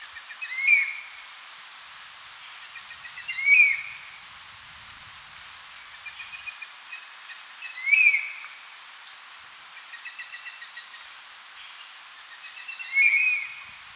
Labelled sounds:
Black Hawk-Eagle (Spizaetus tyrannus)
- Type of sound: call, long call
- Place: Lower Rio Caura area, Bolivar 50 -, Venezuela
- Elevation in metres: 100
- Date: 1992-04-16